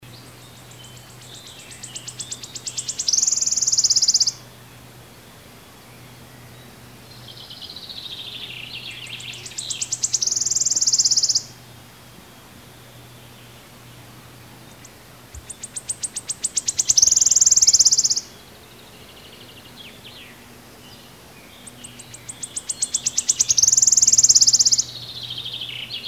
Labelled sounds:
Wood Warbler (Phylloscopus sibilatrix)
- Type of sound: song, song and alternate song
- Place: Hallands Väderö, Sweden
- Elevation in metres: 0
- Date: 2014-05-05 07:20
- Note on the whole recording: On lower branches in tall beech forest. All recordings from 4 and 5 May 2014 different individuals